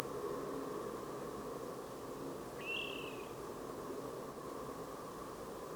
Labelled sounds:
Water Rail (Rallus aquaticus)
- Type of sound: nocturnal flight call
- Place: Neu Wulmstorf (Harburg, Niedersachsen), Germany
- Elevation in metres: 10
- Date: 2020-04-08 04:01